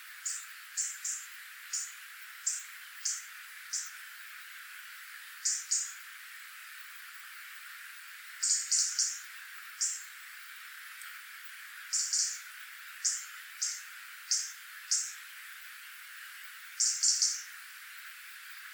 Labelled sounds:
European Robin (Erithacus rubecula)
- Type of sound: call